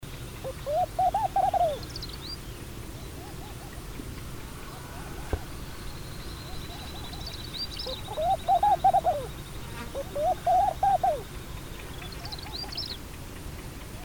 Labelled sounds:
Laughing Dove (Spilopelia senegalensis)
- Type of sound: song
- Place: saldi poad amreli gujarat india, India
- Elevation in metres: 100
- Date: 2012-10-12 09:00